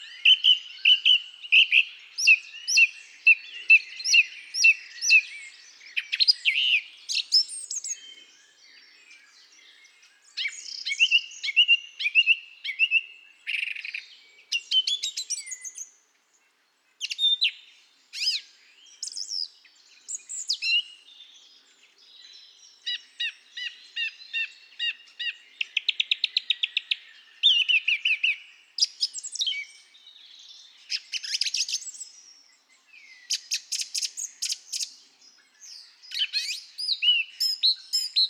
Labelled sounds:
Song Thrush (Turdus philomelos)
- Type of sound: song